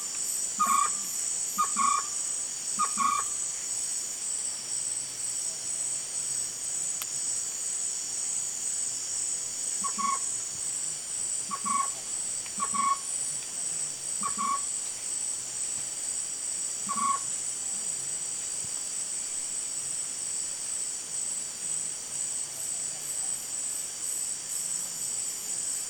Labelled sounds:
Chestnut-headed Crake (Rufirallus castaneiceps)
- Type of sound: song